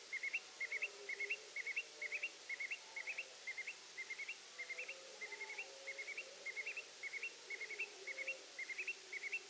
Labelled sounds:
Eurasian Stone-curlew (Burhinus oedicnemus)
- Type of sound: nocturnal flight call
- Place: Arrondissement de Poitiers (near Liniers), Vienne, Nouvelle-Aquitaine, France
- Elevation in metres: 130
- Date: 2021-09-22 03:30